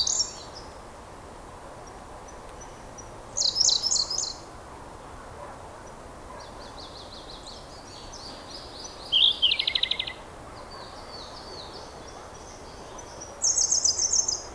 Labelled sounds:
Siberian Blue Robin (Larvivora cyane)
- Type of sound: song